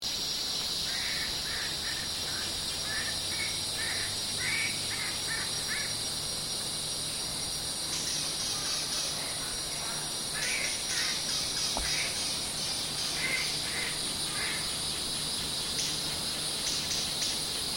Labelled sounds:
Bornean Bristlehead (Pityriasis gymnocephala)
- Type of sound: call
- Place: Sabah; Sepilok, Rainforest Discovery Centre (within 1km), Malaysia
- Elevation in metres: 30
- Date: 2009-10-12
- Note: Previously published on AVoCet as AV10516. Certainty: 100%. ID determined by: Seen calling. GPS: GPS. Habitat: Lowland Dipterocarp Forest